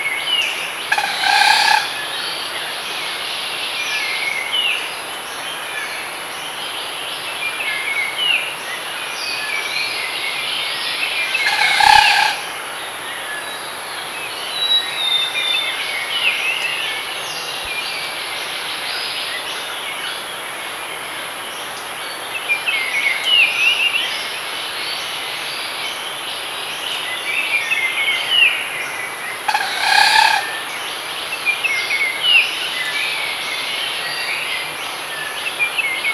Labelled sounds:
African Broadbill (Smithornis capensis)
- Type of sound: song
- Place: Vikongwa camp and general area, Ndundulu, Udzungwa Mts, Tanzania
- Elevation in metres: 1385
- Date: 2018-11-03 05:58
- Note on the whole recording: Volume increase using Audacity. Despite the noisy background (river) and the number of background species - I do feel it is rather easy to hear and pick out the distinct monotone "breeew" which is a wing generated sound